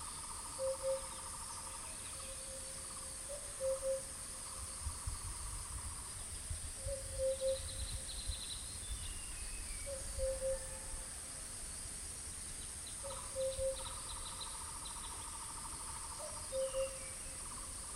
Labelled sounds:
Sunda Cuckoo (Cuculus lepidus)
- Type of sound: song